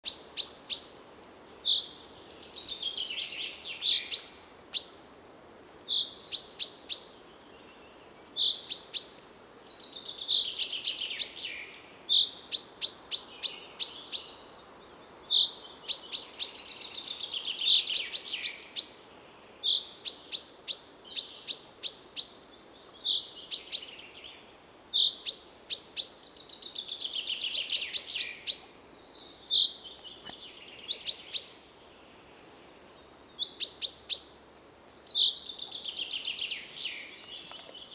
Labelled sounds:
Common Chaffinch (Fringilla coelebs)
- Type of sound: alarm call
- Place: Saint Petersburg, Vyborgskiy rayon, Leningradskaya oblast', Russian Federation
- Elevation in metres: 30
- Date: 2017-05-27 11:30